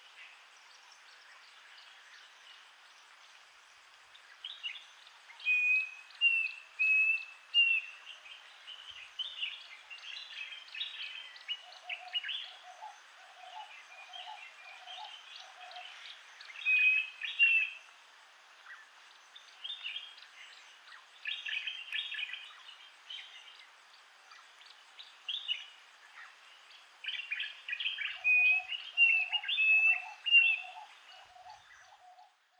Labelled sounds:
Klaas's Cuckoo (Chrysococcyx klaas)
- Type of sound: song